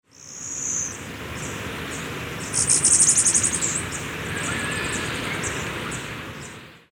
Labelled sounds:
Rusty Flowerpiercer (Diglossa sittoides)
- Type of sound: song
- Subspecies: decorata
- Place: Pichincha: ne-slope Volcán Pichincha, Ecuador
- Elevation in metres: 3500